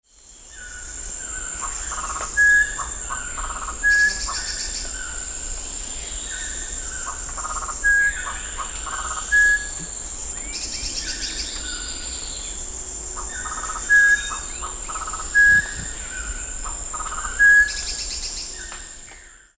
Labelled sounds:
Song Wren (Cyphorhinus phaeocephalus)
- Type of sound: call
- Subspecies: phaeocephalus
- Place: Esmeraldas: Agua Blanca, Río Chimbagal, Ecuador
- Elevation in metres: 90
- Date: 2001-05-22